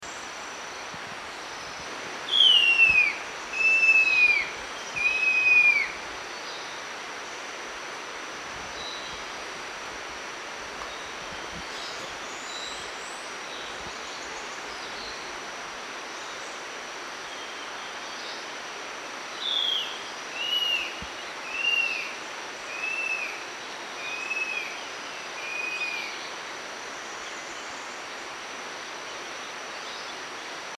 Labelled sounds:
Spotted Woodcreeper (Xiphorhynchus erythropygius)
- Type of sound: song
- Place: Wilson Botanical Garden, Las Cruces, Puntaneras, Costa Rica
- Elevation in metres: 1200
- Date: 2019-07-26 08:30